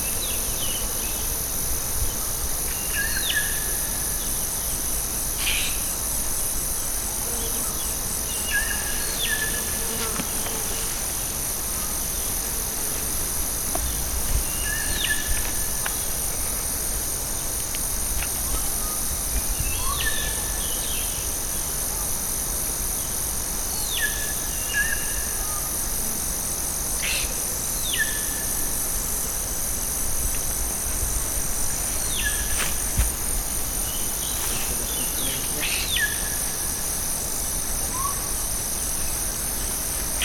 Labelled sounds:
White-eyed Starling (Aplonis brunneicapillus)